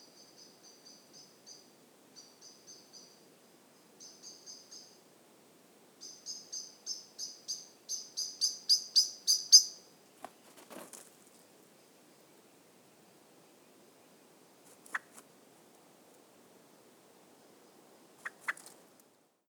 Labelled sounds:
Common Blackbird (Turdus merula)
- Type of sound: call